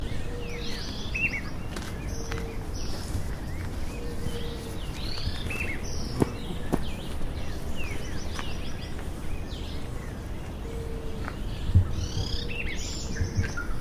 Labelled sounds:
Speckle-breasted Wren (Pheugopedius sclateri)
- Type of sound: call
- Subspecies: paucimaculatus
- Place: Bosque Protector Cerro Blanco, Guayaquil, Guayas, Ecuador
- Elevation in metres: 50
- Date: 2020-02-14 08:16